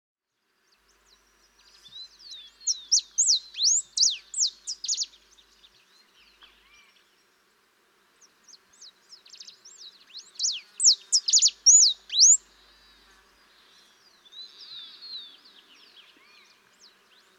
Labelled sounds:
Ringed Warbling Finch (Microspingus torquatus)
- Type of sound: song
- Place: North of Cafayate, Salta, Argentina
- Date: 2013-10-14 10:00